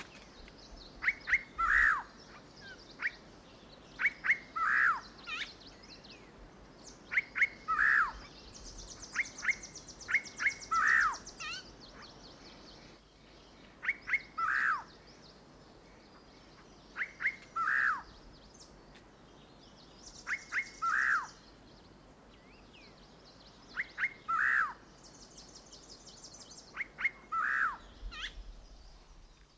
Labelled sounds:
Great Parrotbill (Conostoma aemodium)
- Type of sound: song